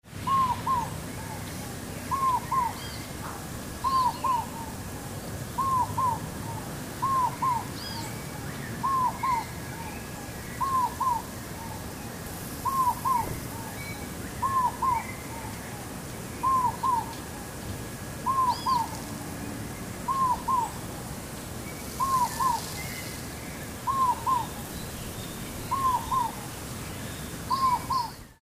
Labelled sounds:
Inca Dove (Columbina inca)
- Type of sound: song
- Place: Colima, Colima Municipality, Colima, Mexico
- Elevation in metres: 550
- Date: 2022-04-17 11:30